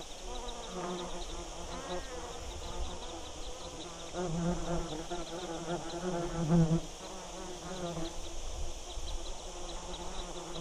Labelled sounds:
Red Crossbill (Loxia curvirostra)